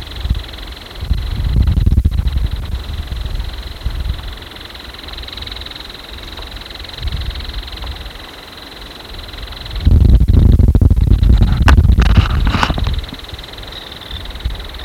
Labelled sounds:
Loja Tapaculo (Scytalopus androstictus)
- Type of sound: song